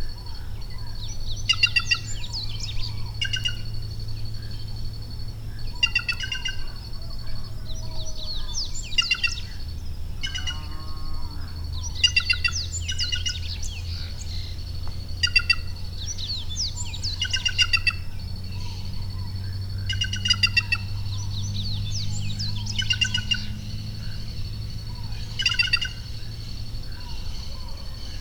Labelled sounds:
White-naped Jay (Cyanocorax cyanopogon)
- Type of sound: call